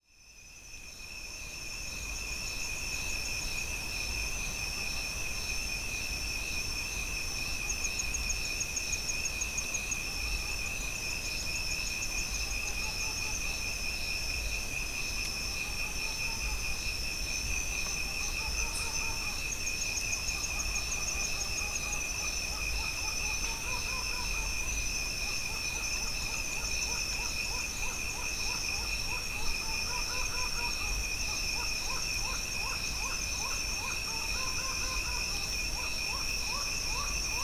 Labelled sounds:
Laughing Falcon (Herpetotheres cachinnans)
- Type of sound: song
- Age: adult
- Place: Brasilia, Federal District, Brazil
- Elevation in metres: 950
- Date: 2023-11-19 20:18
- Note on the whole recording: Cerrado, mata seca, por do sol às 18:23 Áudio com normalização: -3dB Sequência das vocalizações registradas: às 19:09 - XC844768 às 19:12 - XC844767 às 19:19 - XC844777 às 20:18 - XC844782 (este) Havia dois individuos na área